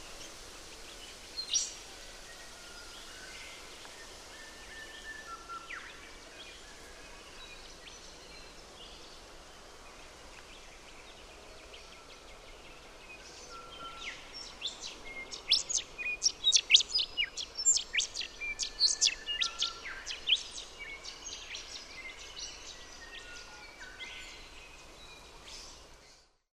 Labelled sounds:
Rufous Songlark (Cincloramphus mathewsi)
- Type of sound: song